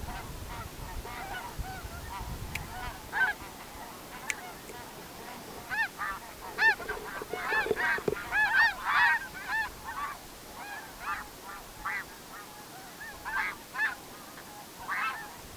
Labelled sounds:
Snow Goose (Anser caerulescens)